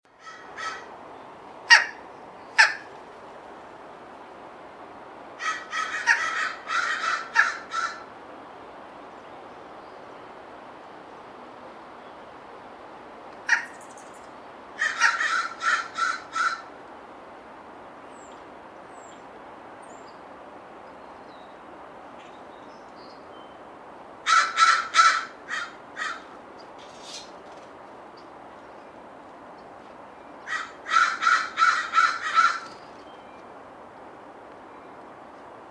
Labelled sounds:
American Crow (Corvus brachyrhynchos)
- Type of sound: call
- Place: 2310 North Wygant Street, North Portland, Multnomah County, Oregon, United States
- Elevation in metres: 60
- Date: 2018-12-28 09:24